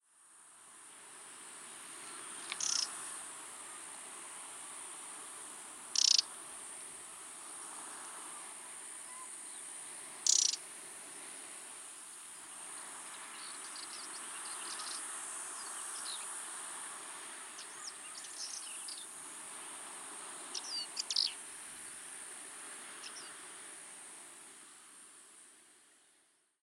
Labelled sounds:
Moltoni's Warbler (Curruca subalpina)
- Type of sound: alarm call, song
- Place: Arrondissement de Calvi (near Palasca), Haute-Corse, Corse, France
- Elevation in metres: 40
- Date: 2021-06-22 11:30